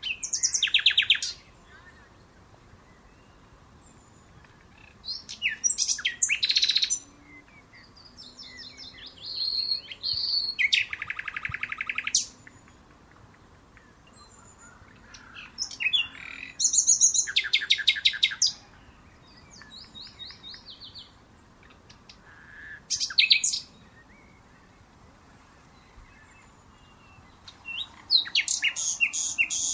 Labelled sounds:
Common Nightingale (Luscinia megarhynchos)
- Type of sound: song